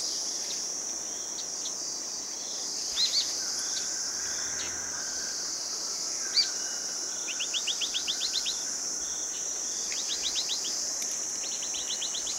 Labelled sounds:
Nepal Fulvetta (Alcippe nipalensis)
- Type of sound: call